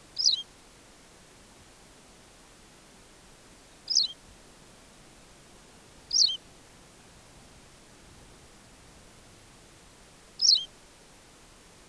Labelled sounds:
Berthelot's Pipit (Anthus berthelotii)
- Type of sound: song